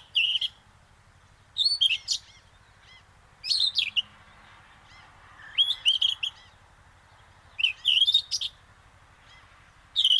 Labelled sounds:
Rufous-tailed Scrub Robin (Cercotrichas galactotes)